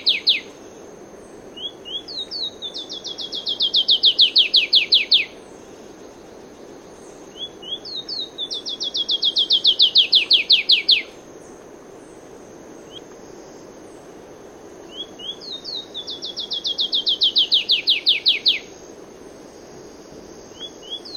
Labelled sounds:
Buff-rumped Warbler (Myiothlypis fulvicauda)